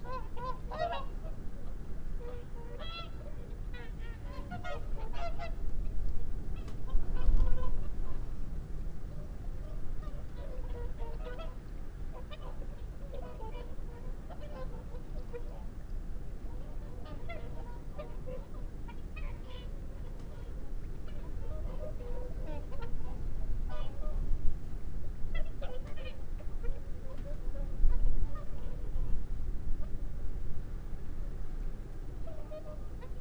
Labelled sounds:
Whooper Swan (Cygnus cygnus)